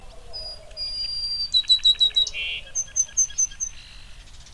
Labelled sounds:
Song Sparrow (Melospiza melodia)
- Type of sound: song
- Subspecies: mexicana
- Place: Almoloya marshes, México, Mexico
- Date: 2003-04-18 12:30
- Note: ID certainty 90%. (Archiv. tape 169 side A track 45 seq. A)